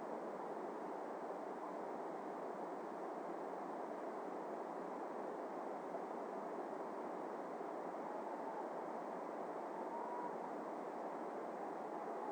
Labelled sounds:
Tawny Owl (Strix aluco)
- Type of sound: call